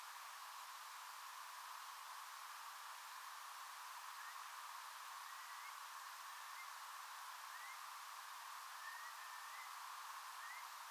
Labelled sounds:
Eurasian Curlew (Numenius arquata)
- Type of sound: flight call, nocturnal flight call
- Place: Arrondissement de Caen (near Feuguerolles-Bully), Calvados, Normandie, France
- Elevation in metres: 60
- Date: 2022-04-13 23:39
- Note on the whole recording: Hi everyone, Numenius arquata or Numenius phaeopus ? Several calls at 00:04, 00:23, 00:28 and 00:54